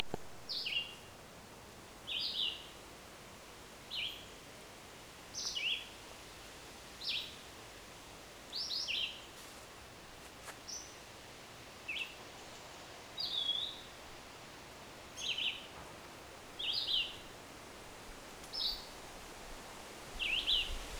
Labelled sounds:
Red-eyed Vireo (Vireo olivaceus)
- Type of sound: song
- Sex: male
- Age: adult
- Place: Riverside Park (near Saint Paul Park), Washington County, Minnesota, United States
- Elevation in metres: 220
- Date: 2020-06-01 11:00
- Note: No filtering. Mature forest along the Mississippi River